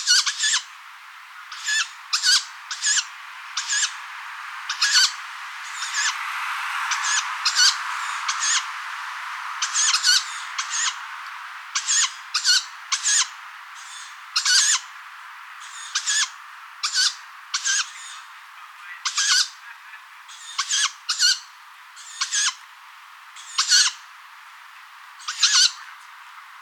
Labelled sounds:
Tawny Owl (Strix aluco)
- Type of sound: begging call